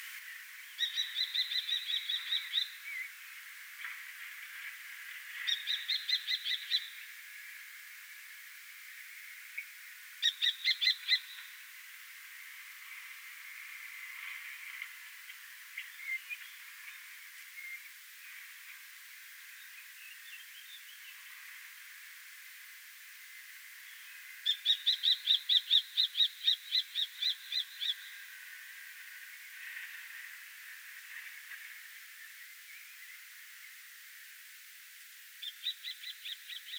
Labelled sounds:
Common Kestrel (Falco tinnunculus)
- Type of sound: flight call
- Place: Augsburg, Siebenbrunn, Siebenbrunner Wiese, Germany
- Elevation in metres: 500
- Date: 2016-07-06 20:00
- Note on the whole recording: at the edge of mixed forest --recorder was fastened in a bush of this large meadow (mainly agriculturally unused) - sound was trapped